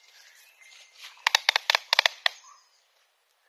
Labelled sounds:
Black Stork (Ciconia nigra)
- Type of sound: snapping
- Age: adult
- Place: Arrondissement de Commercy (near Champougny), Meuse, Grand Est, France
- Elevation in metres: 260
- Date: 2021-05-25 20:00
- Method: in the hand
- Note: sound recorded during a ringing operation